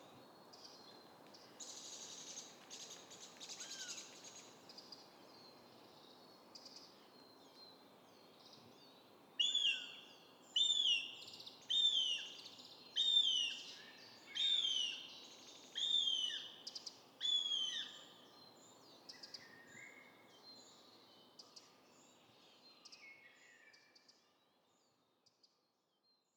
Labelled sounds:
Eurasian Jay (Garrulus glandarius)